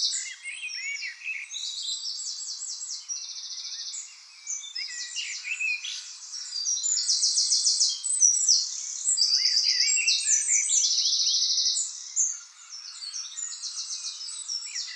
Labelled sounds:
Eurasian Wren (Troglodytes troglodytes)
- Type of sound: song